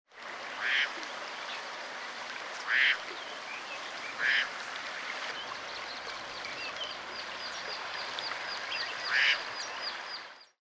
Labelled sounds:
Yellow-billed Duck (Anas undulata)
- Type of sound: call
- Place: Breede rivier, Wellington-Ceres road, Western Cape, South Africa
- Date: 2017-09-17 15:00